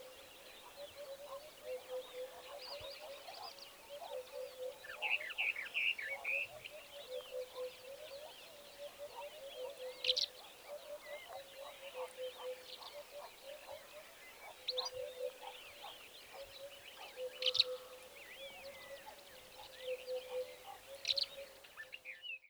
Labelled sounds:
Western Black-eared Wheatear (Oenanthe hispanica)
- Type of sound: song